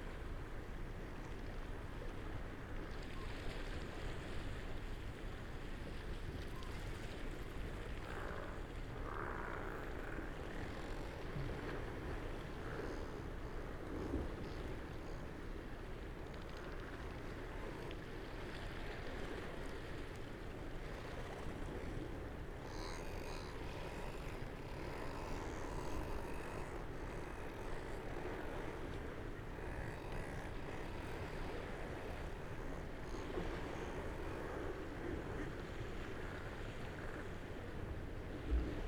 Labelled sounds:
Razorbill (Alca torda)
- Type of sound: call